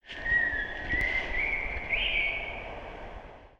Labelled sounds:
Eurasian Pygmy Owl (Glaucidium passerinum)
- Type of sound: autumn song
- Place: Överboda, Umeå Municipality, Västerbottens län, Sweden
- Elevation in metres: 110
- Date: 2022-11-01 16:00